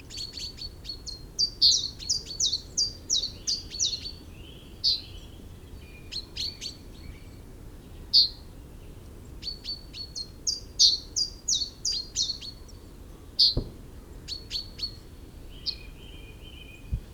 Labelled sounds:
Common Chiffchaff (Phylloscopus collybita)
- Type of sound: song